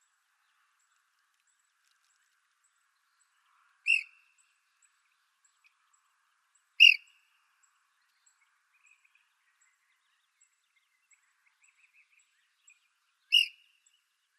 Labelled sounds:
Ash-throated Flycatcher (Myiarchus cinerascens)
- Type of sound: call